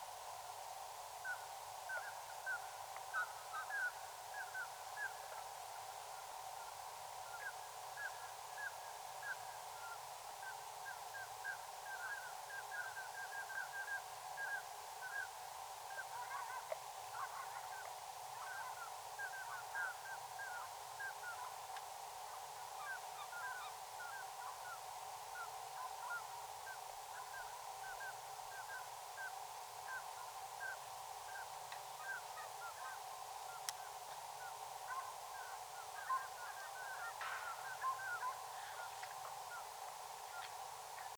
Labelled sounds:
Common Scoter (Melanitta nigra)
- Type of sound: nocturnal flight call
- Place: Belz, Morbihan, Bretagne, France
- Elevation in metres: 10
- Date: 2020-04-02 22:30